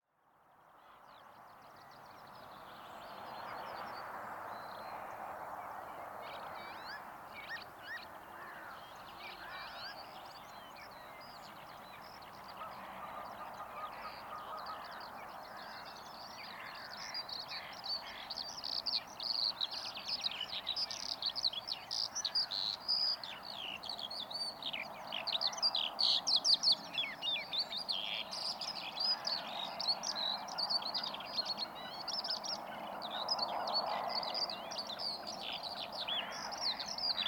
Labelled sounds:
Eurasian Skylark (Alauda arvensis)
- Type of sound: call, song
- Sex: male
- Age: adult
- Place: Sandemar, Sweden
- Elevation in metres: 10
- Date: 2024-03-24 06:30
- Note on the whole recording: Song over wet meadow